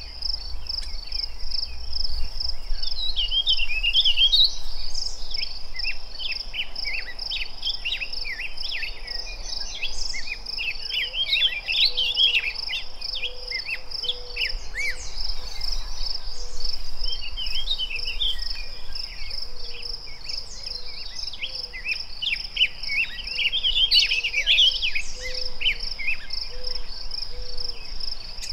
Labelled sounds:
Warbling Vireo (Vireo gilvus)
- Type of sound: song